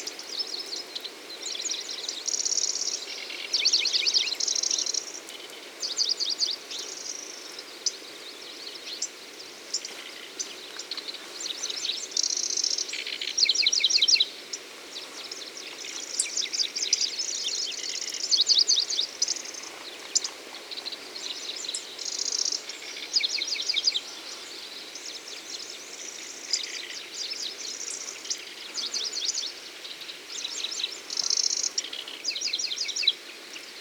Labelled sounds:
Pallas's Grasshopper Warbler (Helopsaltes certhiola)